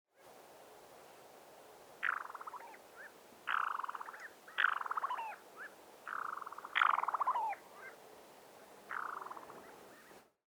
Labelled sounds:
Black-bellied Sandgrouse (Pterocles orientalis)
- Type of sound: call
- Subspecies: arenarius
- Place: Qalshengel, Taukum Desert, Kazakhstan
- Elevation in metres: 400
- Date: 2013-07-19 05:00